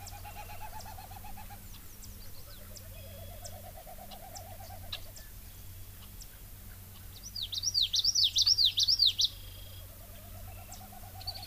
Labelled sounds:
Common Yellowthroat (Geothlypis trichas)
- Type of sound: song